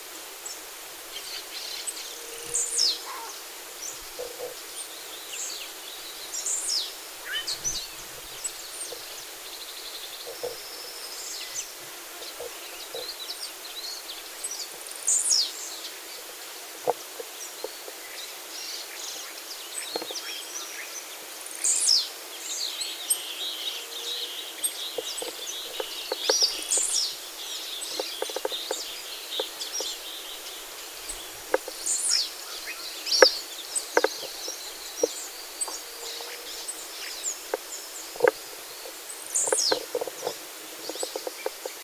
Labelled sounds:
Blue-black Grassquit (Volatinia jacarina)
- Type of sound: song